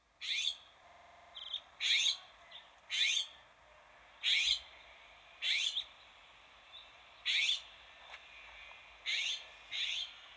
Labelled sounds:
Woodhouse's Scrub Jay (Aphelocoma woodhouseii)
- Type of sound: call
- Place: Boulder, Boulder County, Colorado, United States
- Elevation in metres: 1600
- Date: 2021-09-22 16:30